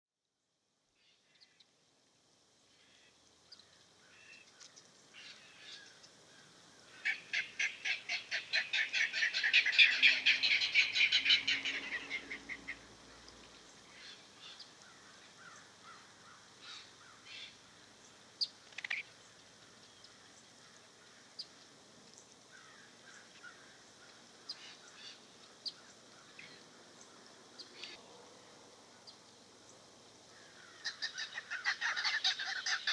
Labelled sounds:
Clapper Rail (Rallus crepitans)
- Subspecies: crepitans
- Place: Skidaway Island, Chatham County, GA USA, United States
- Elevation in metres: 3
- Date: 2021-11-11 16:00
- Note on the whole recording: In a flooded saltmarsh